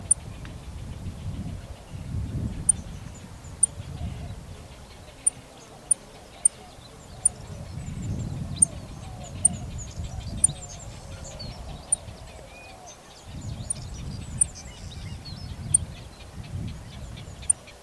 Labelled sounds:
Savannah Sparrow (Passerculus sandwichensis)
- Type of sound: call
- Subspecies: rostratus
- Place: Estero Santa Cruz, Sonora, Mexico
- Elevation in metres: 0
- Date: 2014-05-20 06:30